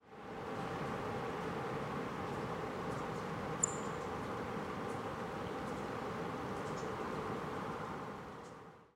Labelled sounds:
Song Thrush (Turdus philomelos)
- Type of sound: nocturnal flight call
- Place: Montpellier, Hérault, Languedoc-Roussillon, France
- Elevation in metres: 50
- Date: 2021-02-19 02:00